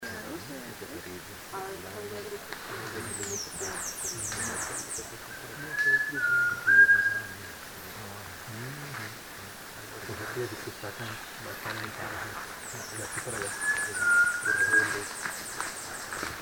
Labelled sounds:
Montane Woodcreeper (Lepidocolaptes lacrymiger)
- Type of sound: song
- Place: Gachantivá, Boyacá, Colombia
- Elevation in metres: 2600
- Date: 2017-09-05 07:10